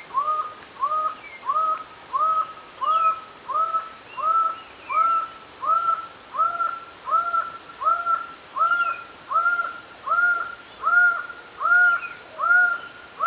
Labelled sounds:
Laughing Falcon (Herpetotheres cachinnans)